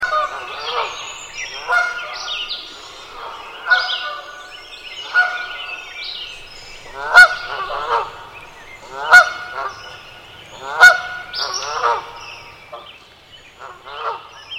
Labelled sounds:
Canada Goose (Branta canadensis)
- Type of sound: call
- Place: Abington (near Huntingdon Valley), Montgomery, Pennsylvania, United States
- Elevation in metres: 30
- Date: 2013-05-18 08:00